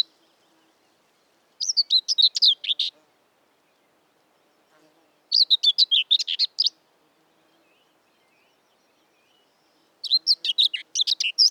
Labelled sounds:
Common Whitethroat (Curruca communis)
- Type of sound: song